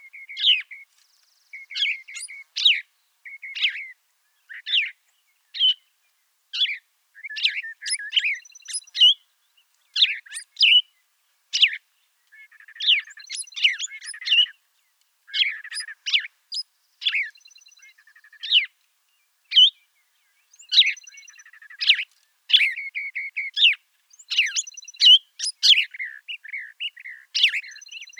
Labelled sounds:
Grey Vireo (Vireo vicinior)
- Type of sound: song